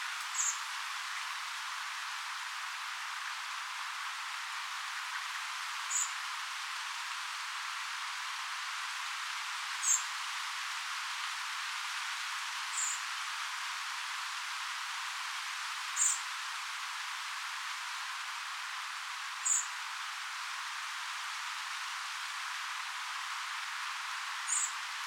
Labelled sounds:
Common Blackbird (Turdus merula)
- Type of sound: call
- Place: Gedser, Kroghage, Denmark
- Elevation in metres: 3
- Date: 2017-11-04 06:59